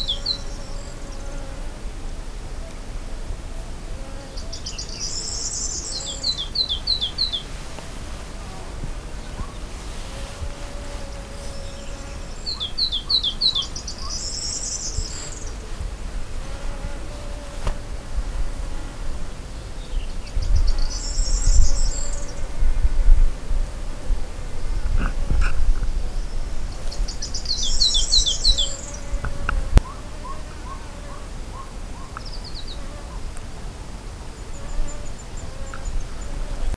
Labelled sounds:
Great Tit (Parus major)